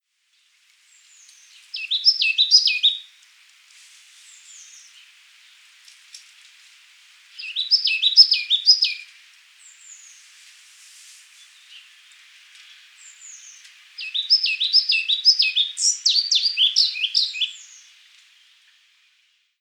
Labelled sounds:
European Pied Flycatcher (Ficedula hypoleuca)
- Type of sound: song
- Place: Levanger, Levanger, Nord-Trøndelag, Norway
- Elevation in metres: 20
- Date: 2014-05-18 12:30